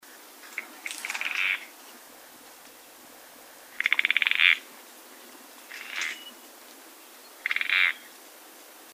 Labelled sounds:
Chestnut-crested Cotinga (Ampelion rufaxilla)
- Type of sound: song
- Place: ACP Abra Patricia-Alto Nieva, San Martín, Peru
- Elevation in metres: 1950
- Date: 2009-12-18 08:50